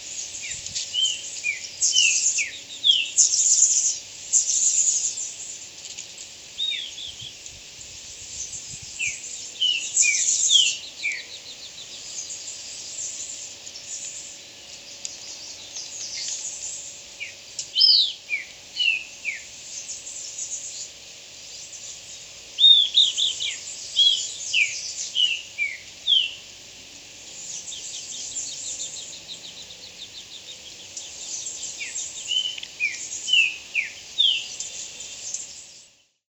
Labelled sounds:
Lesser Antillean Saltator (Saltator albicollis)
- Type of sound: song